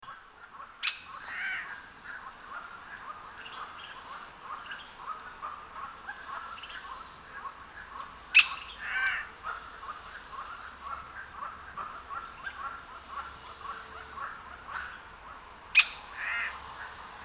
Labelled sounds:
Squirrel Cuckoo (Piaya cayana)
- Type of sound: call
- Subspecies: mexicana
- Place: Pluma Hidalgo, Oaxaca, Mexico
- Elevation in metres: 1200
- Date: 2015-03-28 10:30
- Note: natural vocalization; calls from a bird loosely associated with a mixed flock moving through dense secondary forest